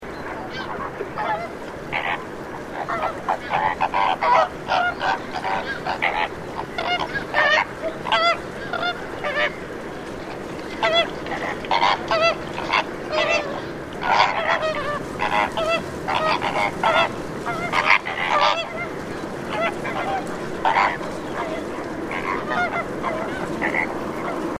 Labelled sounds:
Greater Flamingo (Phoenicopterus roseus)
- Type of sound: call
- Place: La Tancada, Delta de l'Ebre, Catalunya, Spain
- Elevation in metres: 20
- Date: 2012-03-31 20:30
- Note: group foraging